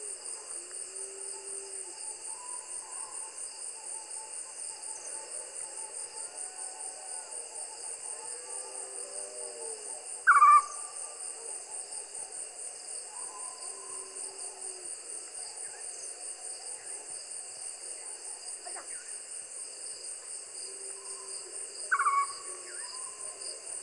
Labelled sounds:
African Scops Owl (Otus senegalensis)
- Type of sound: song